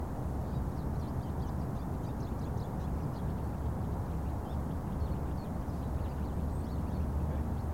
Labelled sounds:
Eurasian Siskin (Spinus spinus)
- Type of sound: song
- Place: Leusden, Leusden, Utrecht, Netherlands
- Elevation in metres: 10
- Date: 2018-10-20 08:00
- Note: acantus flammea or spinus spinus